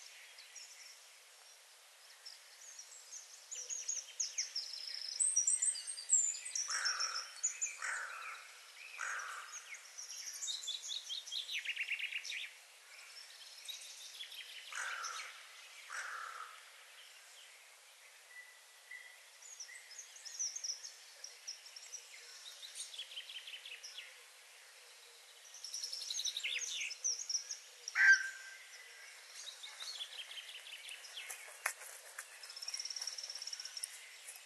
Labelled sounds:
Greater Spotted Eagle (Clanga clanga)
- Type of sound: call